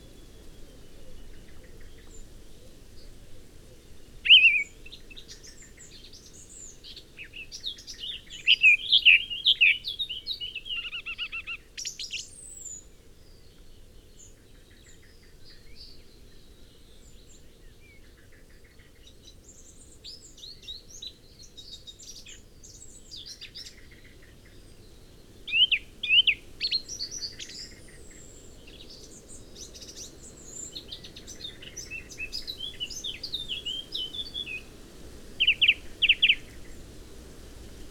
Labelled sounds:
Song Thrush (Turdus philomelos)
- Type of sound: song